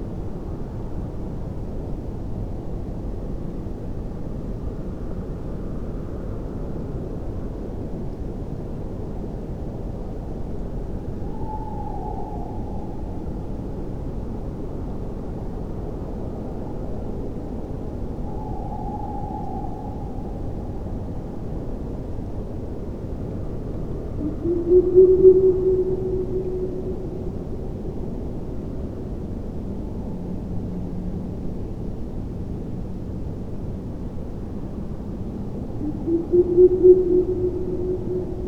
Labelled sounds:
Ural Owl (Strix uralensis)